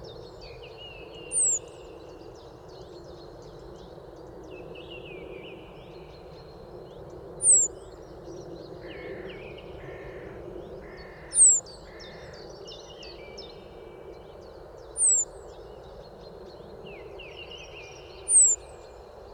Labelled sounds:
Cirl Bunting (Emberiza cirlus)